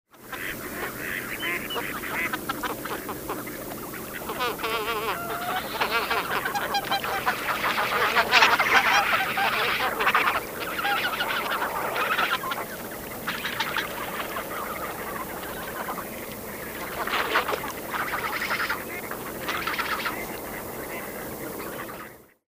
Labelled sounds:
Greater White-fronted Goose (Anser albifrons)
- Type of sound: call
- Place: Twin Lakes Golf Course, Willcox, Arizona, United States
- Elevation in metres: 1300
- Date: 2017-12-23 14:15
- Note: about 20